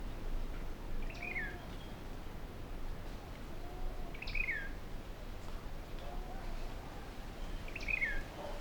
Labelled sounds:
White-bellied Wren (Uropsila leucogastra)
- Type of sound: song
- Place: Cayo; Moonracer Farm, Belize
- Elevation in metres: 285
- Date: 2016-05-10 16:00
- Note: Upperstory vine tangles. Same individual as XC318959, XC318960, XC318961, XC318962, XC318964. Field Number: BZ2016 JRS 027